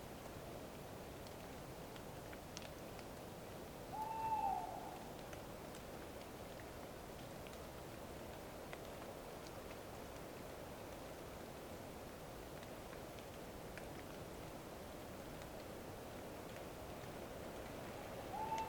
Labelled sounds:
Tawny Owl (Strix aluco)
- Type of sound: song